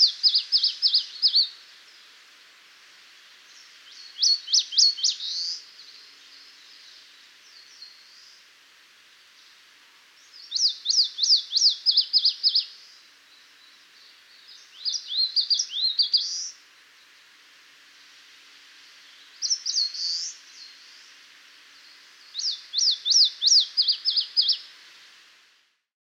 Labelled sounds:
Eastern Crowned Warbler (Phylloscopus coronatus)
- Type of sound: song